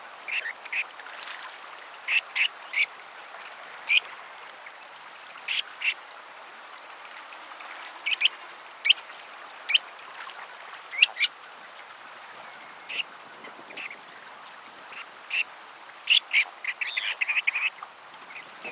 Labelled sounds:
Purple Sandpiper (Calidris maritima)
- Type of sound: call, flight call
- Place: Flatey Island, Iceland
- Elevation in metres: 0
- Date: 2018-07-17 10:00